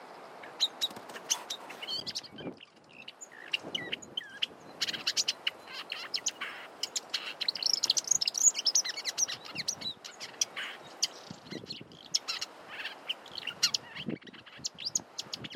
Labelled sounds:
Marsh Warbler (Acrocephalus palustris)
- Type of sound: song
- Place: Ngciyo Pans, Eastern Cape, South Africa
- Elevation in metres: 10
- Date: 2018-01-18 09:00
- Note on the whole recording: Bird heard calling from a thick bush besides the road on a very hot day in mid summer